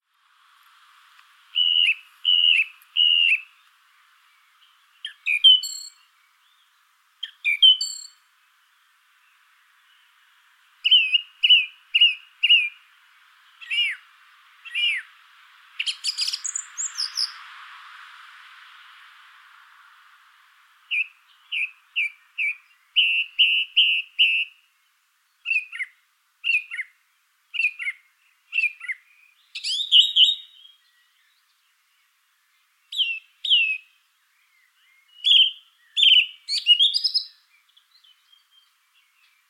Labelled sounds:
Song Thrush (Turdus philomelos)
- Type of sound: song
- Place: Heide-Ruesdorf, Dithmarschen, Schleswig-Holstein, Germany
- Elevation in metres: 7
- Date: 2012-07-17
- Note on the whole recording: in my garden